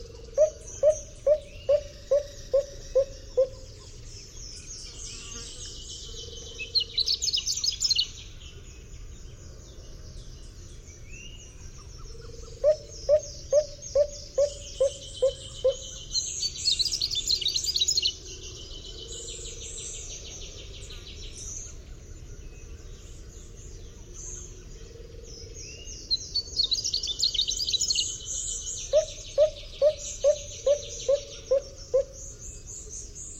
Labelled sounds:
Long-tailed Ground Roller (Uratelornis chimaera)
- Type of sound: song
- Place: Spiny Forest, Mangily, Toliara, Madagascar
- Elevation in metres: 10
- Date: 2017-11-27 07:30